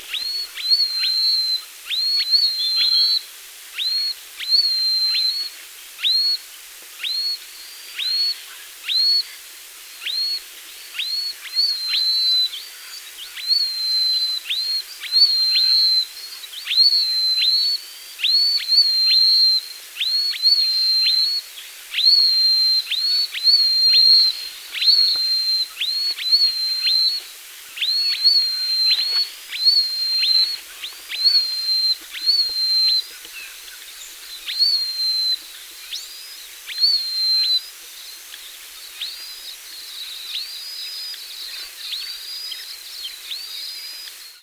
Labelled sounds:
Beautiful Firetail (Stagonopleura bella)
- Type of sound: call, song
- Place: Barren Grounds Nature Reserve, New South Wales, Australia
- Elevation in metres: 600
- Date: 2017-05-14 09:00
- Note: Feeding group. Three birds present